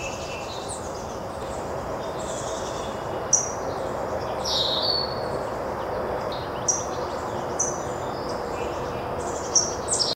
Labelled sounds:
Northern Waterthrush (Parkesia noveboracensis)
- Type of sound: call